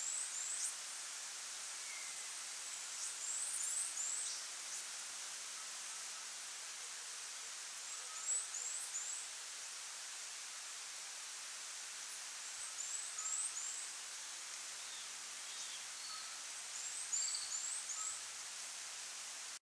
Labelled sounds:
Fawn-breasted Tanager (Pipraeidea melanonota)
- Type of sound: subsong